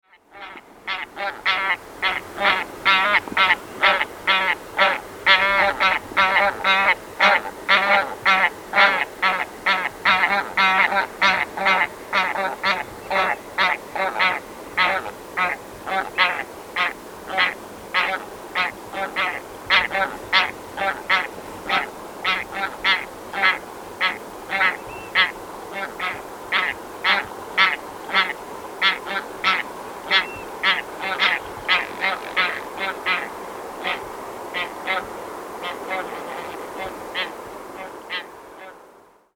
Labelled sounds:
Tundra Bean Goose (Anser serrirostris)
- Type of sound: call
- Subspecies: serrirostris
- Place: Trevozhnaya, Golden Ridge, Anadyrsky District, Chukotka Autonomous Okrug, Russian Federation
- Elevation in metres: 170
- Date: 2017-06-14 09:00
- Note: Two curious flying geese making a circle above the recordist in tundra and lake landscape where many breed. Water noise from much melting snow